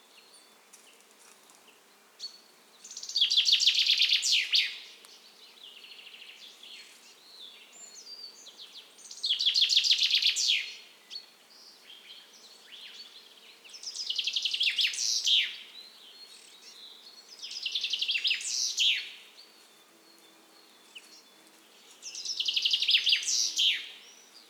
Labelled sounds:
Common Chaffinch (Fringilla coelebs)
- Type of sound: song